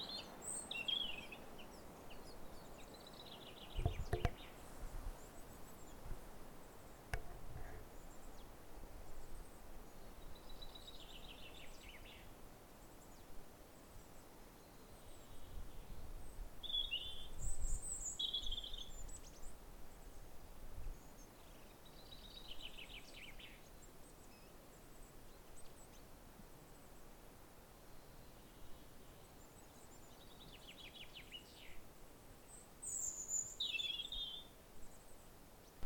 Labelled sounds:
European Robin (Erithacus rubecula)
- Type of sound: song